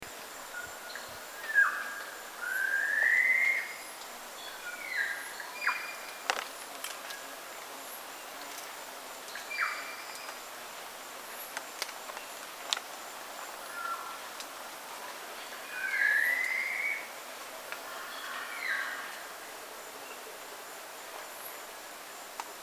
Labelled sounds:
Black-faced Pitta (Pitta anerythra)
- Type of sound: call
- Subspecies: anerythra
- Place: Isabel Island - 500m sw of Tiratonga village, Solomon Islands
- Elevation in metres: 500
- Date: 2015-09-22 07:20